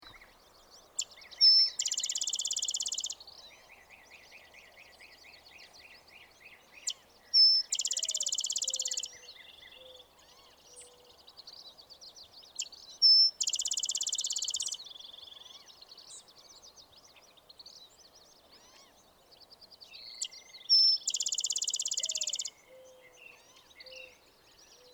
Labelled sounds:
Rufous-winged Sparrow (Peucaea carpalis)
- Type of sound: call, song
- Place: Catalina State Park site A16, Pima County, Arizona, United States
- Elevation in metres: 800
- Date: 2015-03-31 06:00